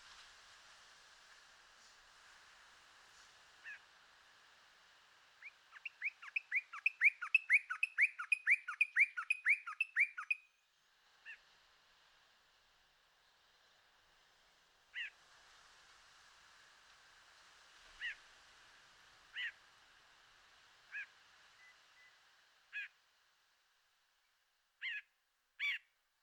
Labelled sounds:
Sclater's Wren (Campylorhynchus humilis)